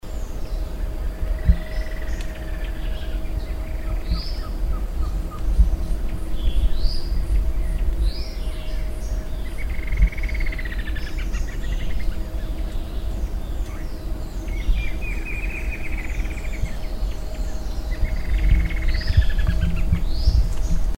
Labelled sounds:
Black-capped Antwren (Herpsilochmus atricapillus)
- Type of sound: song
- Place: Porto Ferreira, São Paulo, Brazil
- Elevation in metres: 600
- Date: 2010-11-12 10:00
- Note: FNJV 30329